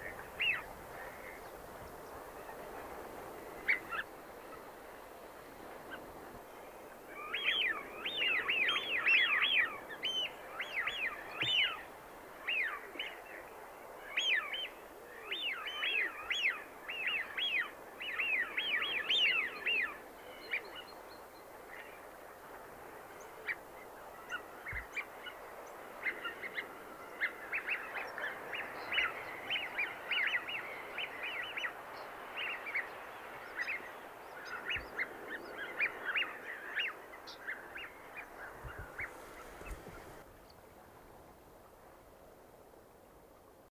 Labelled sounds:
Eurasian Wigeon (Mareca penelope)
- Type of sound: song